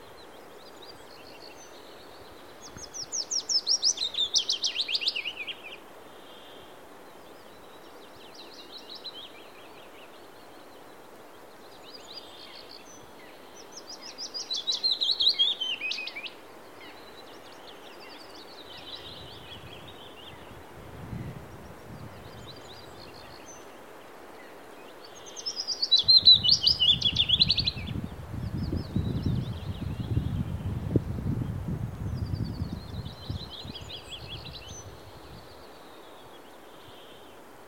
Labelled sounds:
Willow Warbler (Phylloscopus trochilus)
- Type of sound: song
- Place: Labitnangi, Priuralskiy rayon, Yamalo-Nenetskiy, Russian Federation
- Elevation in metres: 10
- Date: 2015-06-02 09:00